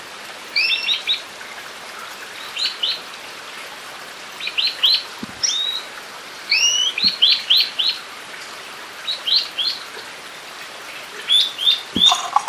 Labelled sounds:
Ochre-cheeked Spinetail (Synallaxis scutata)
- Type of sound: song
- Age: adult
- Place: Alto Paraíso de Goiás, Alto Paraíso de Goiás, Goiás, Brazil
- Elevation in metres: 1200
- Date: 2021-06-22 10:36